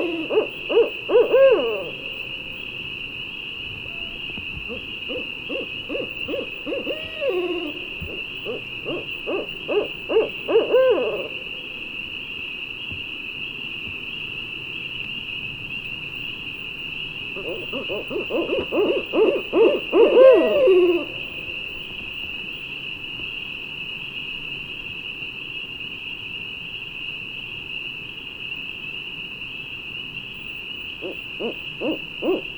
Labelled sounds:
Barred Owl (Strix varia)
- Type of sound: duet